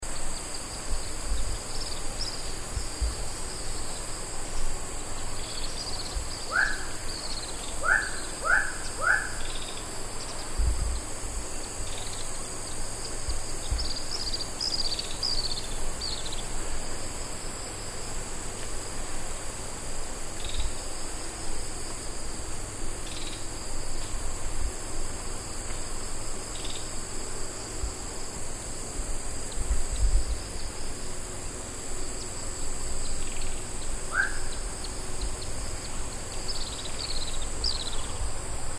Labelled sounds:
Silver-rumped Spinetail (Rhaphidura leucopygialis)
- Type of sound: flight call
- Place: Ulu Mudah, Kedah (nr Earth Lodge), Malaysia
- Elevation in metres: 120
- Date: 2011-11-13 16:15